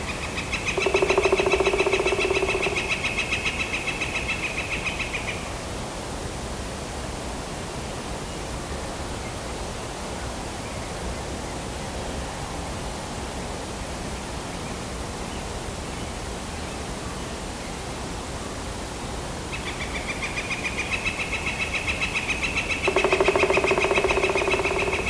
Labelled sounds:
Pileated Woodpecker (Dryocopus pileatus)